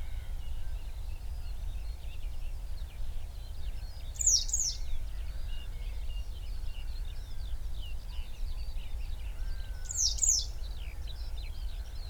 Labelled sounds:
Western Yellow Wagtail (Motacilla flava)